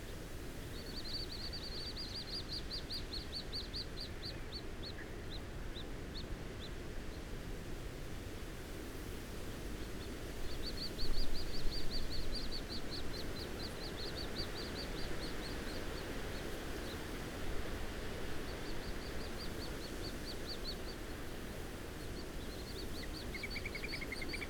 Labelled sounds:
Little Grebe (Tachybaptus ruficollis)
- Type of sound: begging call, call
- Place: Mendip District, Somerset, England, United Kingdom
- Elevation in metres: 0
- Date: 2017-05-13 16:03